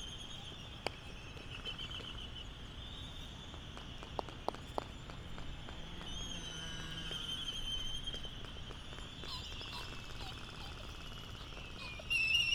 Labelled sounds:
Laysan Albatross (Phoebastria immutabilis)
- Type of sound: call